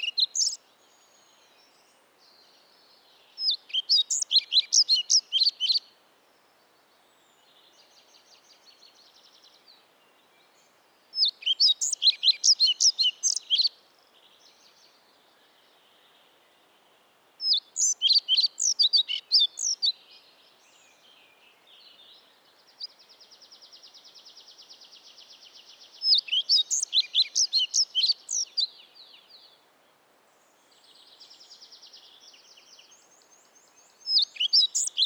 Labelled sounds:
European Pied Flycatcher (Ficedula hypoleuca)
- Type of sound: song